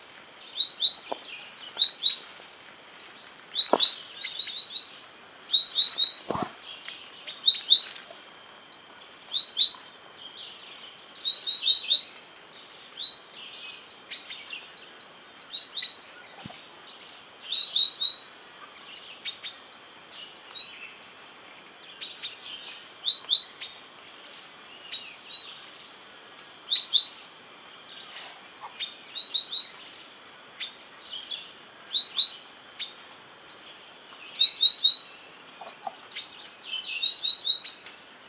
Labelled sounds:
Plumbeous Euphonia (Euphonia plumbea)
- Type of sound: song
- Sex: male
- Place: Presidente Figueiredo, Amazonas, Brazil
- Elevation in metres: 70
- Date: 2019-08-01 8:54